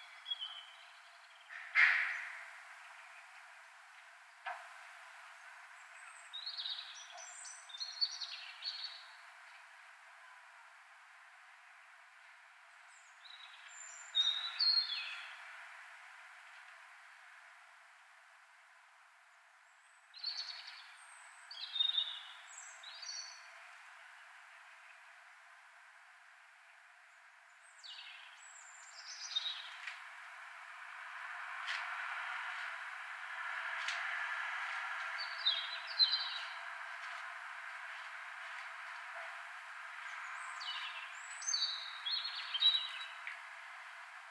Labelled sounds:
European Robin (Erithacus rubecula)
- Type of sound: song